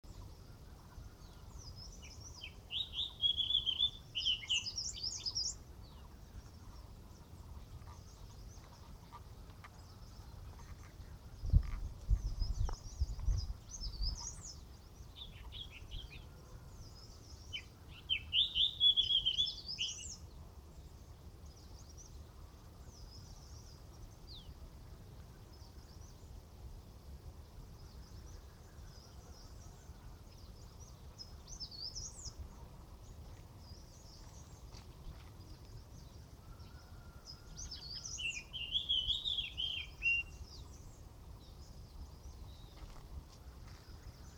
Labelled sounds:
Spiny Babbler (Turdoides nipalensis)
- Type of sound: song
- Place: Shanti Stupa, Pokhara, Nepal
- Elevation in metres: 1200
- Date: 2017-04-10 06:52